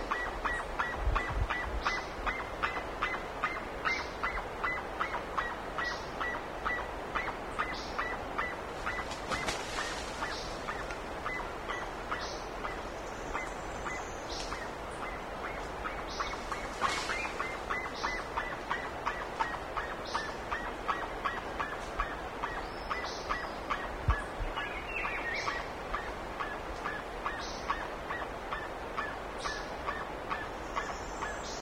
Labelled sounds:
Cauca Guan (Penelope perspicax)
- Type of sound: call